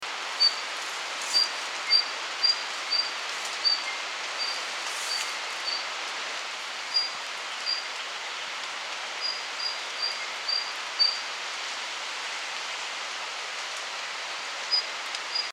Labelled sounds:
Usambara Akalat (Sheppardia montana)
- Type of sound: call
- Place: Magamba Forest, Mazumbai Forest Reserve, Tanga, Tanzania
- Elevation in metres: 1700
- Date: 2017-10-23 09:30